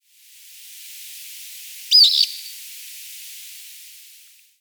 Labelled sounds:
Straight-billed Earthcreeper (Ochetorhynchus ruficaudus)
- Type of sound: call
- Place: Minas de Paramillos, Villavicencio, Mendoza, Argentina
- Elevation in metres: 2800
- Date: 2018-09-17 09:30
- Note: The bird did this screamy call over a rock